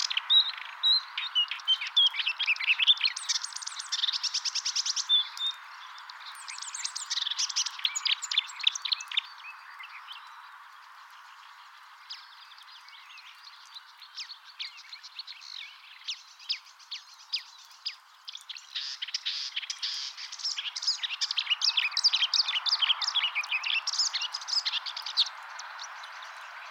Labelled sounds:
Marsh Warbler (Acrocephalus palustris)
- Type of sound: song